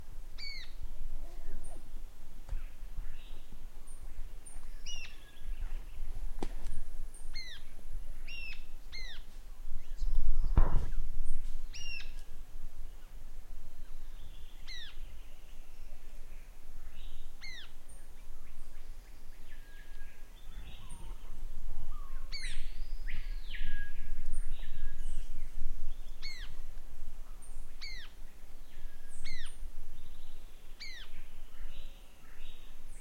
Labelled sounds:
Green-tailed Jacamar (Galbula galbula)
- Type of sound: call
- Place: Rewa, Guyana
- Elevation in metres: 100
- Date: 2010-03-18 08:20